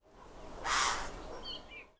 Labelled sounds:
Eurasian Hoopoe (Upupa epops)
- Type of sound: alarm call
- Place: Valencia de Don Juan (near Cillanueva), León, Castilla y León, Spain
- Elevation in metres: 800
- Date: 2024-03-29 15:15
- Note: The bird landed right above me and sent out this call, probably because it detected me